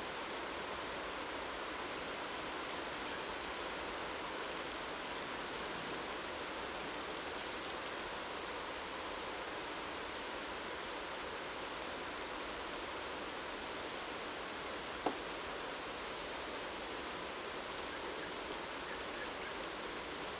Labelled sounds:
Siberian Jay (Perisoreus infaustus)
- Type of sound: call